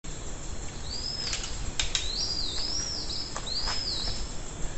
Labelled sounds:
Double-toothed Kite (Harpagus bidentatus)
- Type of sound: song
- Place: Norcasia, Caldas, Colombia
- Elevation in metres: 600
- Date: 2023-05-01 10:30
- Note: The bird sang in the forest canopy. He repeated this sound structure several times